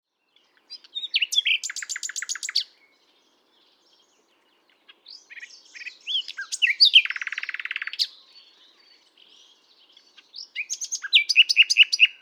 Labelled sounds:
Common Nightingale (Luscinia megarhynchos)
- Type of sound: song
- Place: Mellby, Öland, Sweden
- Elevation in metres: 10
- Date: 2019-05-18 05:33